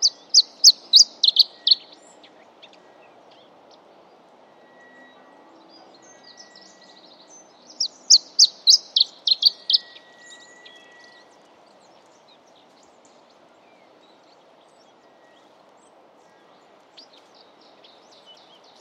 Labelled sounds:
Iberian Chiffchaff (Phylloscopus ibericus)
- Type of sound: subsong